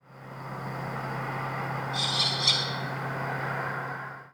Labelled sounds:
Little Owl (Athene noctua)
- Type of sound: call
- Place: Luz de Tavira (near Luz (Luz de Tavira)), Tavira, Faro, Portugal
- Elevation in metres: 40
- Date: 2023-08-23 00:18